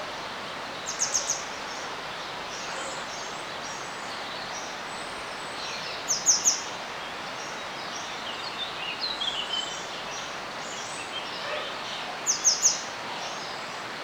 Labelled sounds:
Grey Wagtail (Motacilla cinerea)
- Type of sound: song